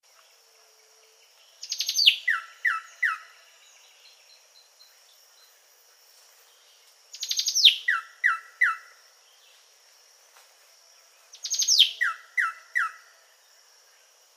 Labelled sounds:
Long-billed Wren (Cantorchilus longirostris)
- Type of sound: call
- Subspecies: longirostris
- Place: Reserva Ecológica de Guapi Açu (REGUA), RJ, Brazil
- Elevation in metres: 30
- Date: 2015-10-04 10:00